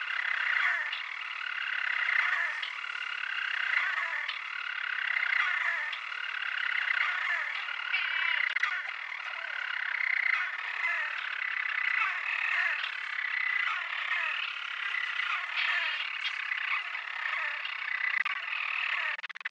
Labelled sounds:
European Storm Petrel (Hydrobates pelagicus)